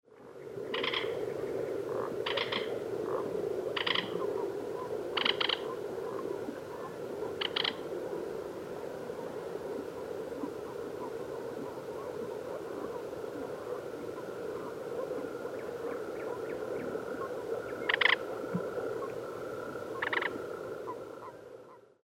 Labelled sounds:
Common Moorhen (Gallinula chloropus)
- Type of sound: call, flight call
- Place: Dvietes paliene, Ilūkstes novads, Latvia
- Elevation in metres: 90
- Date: 2013-05-03 23:30
- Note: Captured as a backround sound in the darkness, the bird crossing an open floodplain grassland in flight. This recording was amplified and noise slightly reduced to make the bird sound clearer